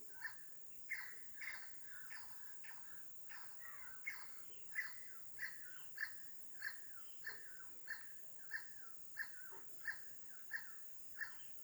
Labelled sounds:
Rufous-bellied Kookaburra (Dacelo gaudichaud)
- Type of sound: song
- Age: adult
- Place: Lumi, Aitape-Lumi District, Sandaun Province, Papua New Guinea
- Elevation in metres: 500
- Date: 2023-05-06 09:47